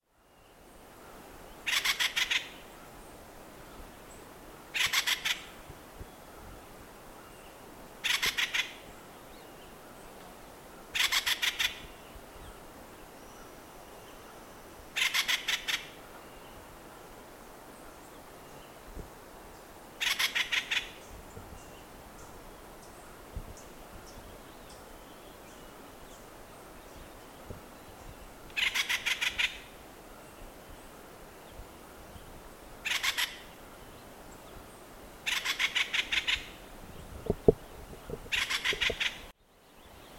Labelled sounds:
Acorn Woodpecker (Melanerpes formicivorus)
- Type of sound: call
- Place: Sevegre Lodge, San Gerardo de Dota, Costa Rica
- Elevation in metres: 2200
- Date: 2015-07-28 17:30